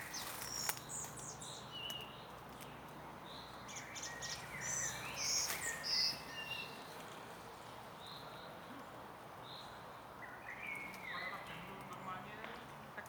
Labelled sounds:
Collared Flycatcher (Ficedula albicollis)
- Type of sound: song